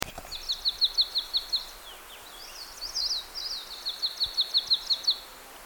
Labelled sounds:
Red Crossbill (Loxia curvirostra)
- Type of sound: call
- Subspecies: tianschanica
- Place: Below Bolshoye Almatinskoye Ozero, Ile Alatau State National Park, Kazakhstan
- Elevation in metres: 2474
- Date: 2008-07-08 12:00